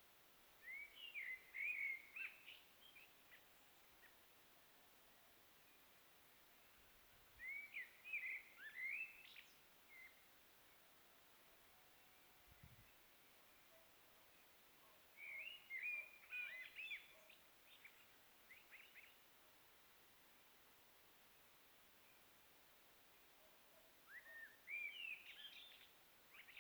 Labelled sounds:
Common Blackbird (Turdus merula)